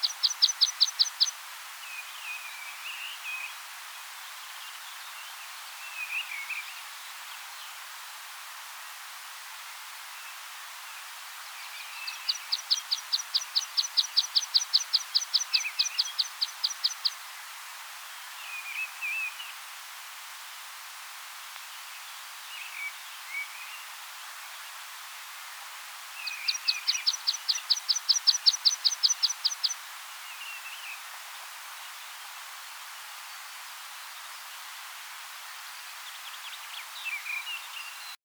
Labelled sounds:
Meadow Pipit (Anthus pratensis)
- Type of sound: song